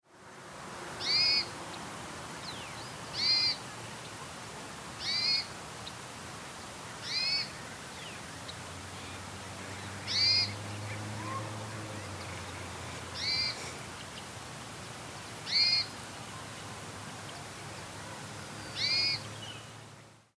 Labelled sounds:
Hermit Thrush (Catharus guttatus)
- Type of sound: call
- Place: Moraga, Contra Costa County, California, United States
- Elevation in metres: 140
- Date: 2021-11-08 11:00
- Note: Whine call, from within baccahris pilularis scrub. Same individual as in XC685501